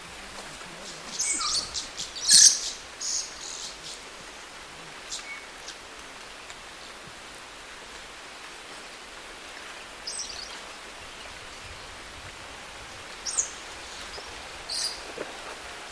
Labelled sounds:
Olive-headed Lorikeet (Trichoglossus euteles)
- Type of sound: call
- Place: Apui, Alor, Indonesia
- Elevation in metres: 1100
- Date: 2014-10-10 12:00
- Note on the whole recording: several birds foraging above the road